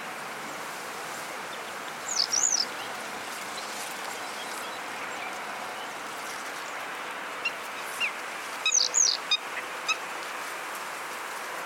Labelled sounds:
Western Yellow Wagtail (Motacilla flava)
- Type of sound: song